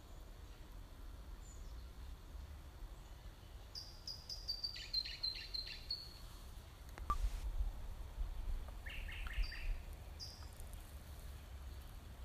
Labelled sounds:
California Towhee (Melozone crissalis)
- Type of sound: song